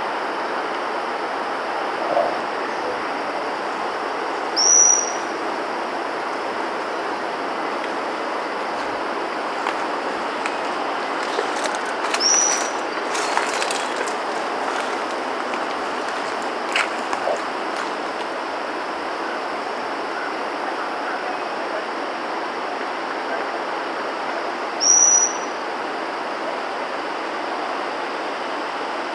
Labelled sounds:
Bornean Whistling Thrush (Myophonus borneensis)
- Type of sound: call